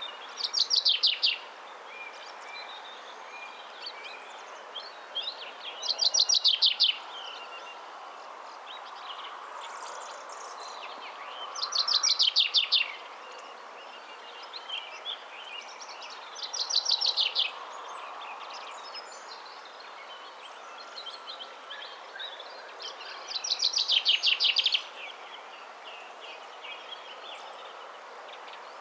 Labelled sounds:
Common Chaffinch (Fringilla coelebs)
- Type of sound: song